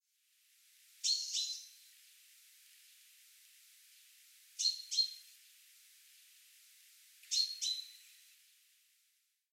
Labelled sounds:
Common Chaffinch (Fringilla coelebs)
- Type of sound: call
- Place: Arnhem, Gelderland, Netherlands
- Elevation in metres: 10
- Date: 2016-11-27 08:24
- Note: Deleted some background noises and bird calls